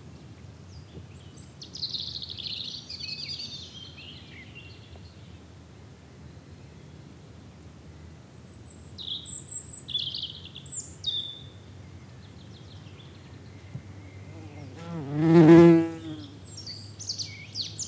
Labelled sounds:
European Robin (Erithacus rubecula)
- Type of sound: song